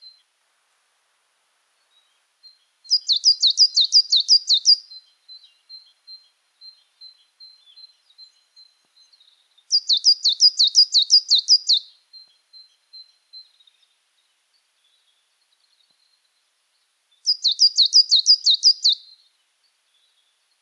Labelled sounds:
Coal Tit (Periparus ater)